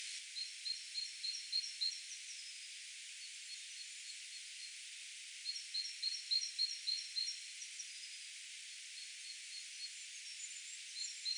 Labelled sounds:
Great Tit (Parus major)
- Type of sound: call
- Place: Siebentischwald, Augsburg, Bavarian Swabia, Bavaria(katta 1), Germany
- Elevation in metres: 500
- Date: 2016-02-14 10:30
- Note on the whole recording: "call-likley 'glassy bell' " -- in mixed forest -- sound was trapped